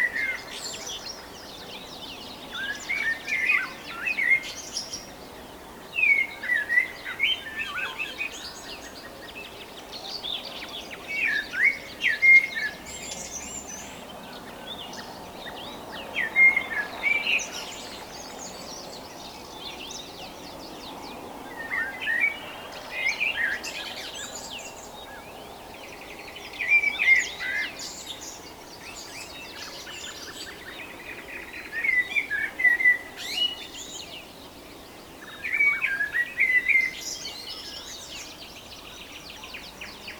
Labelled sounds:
Common Blackbird (Turdus merula)
- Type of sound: song